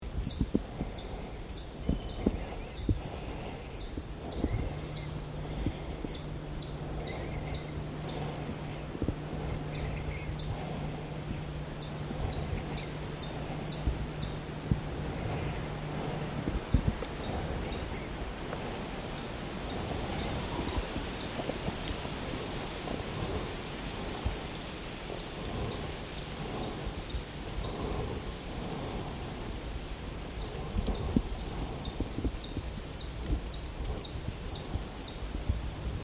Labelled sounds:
Brown Violetear (Colibri delphinae)
- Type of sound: call
- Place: Altos del Maria, Panama
- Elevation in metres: 950
- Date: 2007-01-07 11:00